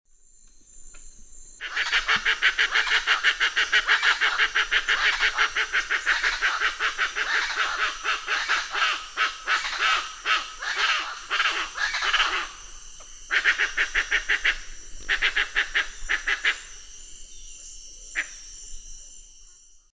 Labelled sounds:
Speckled Chachalaca (Ortalis guttata)
- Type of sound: alarm call
- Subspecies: guttata
- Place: Napo: Río Hollín 17 road km NE Archidona, Ecuador
- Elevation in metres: 750